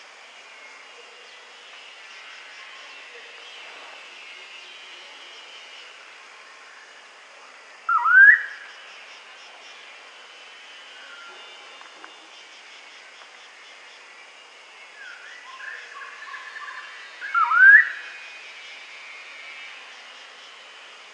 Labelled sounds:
Blue-naped Pitta (Hydrornis nipalensis)
- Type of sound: song